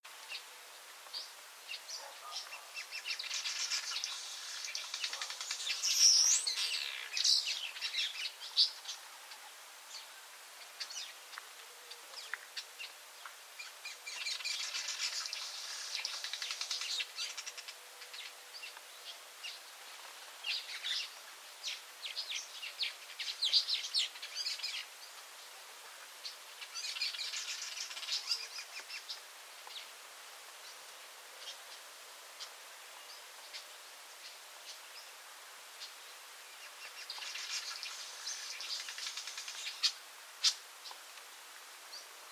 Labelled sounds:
Village Weaver (Ploceus cucullatus)
- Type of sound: song
- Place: Grahamstown, Western District, Eastern Cape, South Africa
- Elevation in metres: 600
- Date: 2016-02-05 10:00
- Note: Several birds singing near their nests in a large tree in a suburban garden